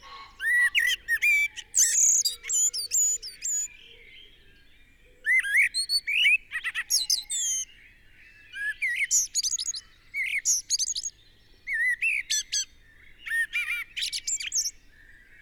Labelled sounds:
Common Blackbird (Turdus merula)
- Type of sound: song